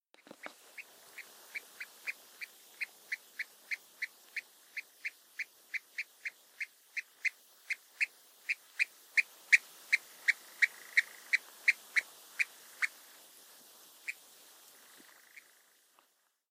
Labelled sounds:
European Nightjar (Caprimulgus europaeus)
- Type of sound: call, flight call
- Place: Rozendaal, Rozendaal, Gelderland, Netherlands
- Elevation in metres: 90
- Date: 2017-06-21 23:30
- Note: Recorded while the male bird was hovering / foraging approximately 10 meters away from me. Flew back and forth while making these "clicks."